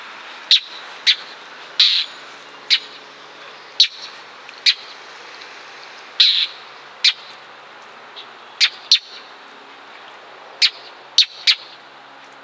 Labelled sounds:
Northern Mockingbird (Mimus polyglottos)
- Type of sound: call
- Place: New York (near Centerport), Suffolk County, New York, United States
- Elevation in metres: 0
- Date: 2017-08-02 10:26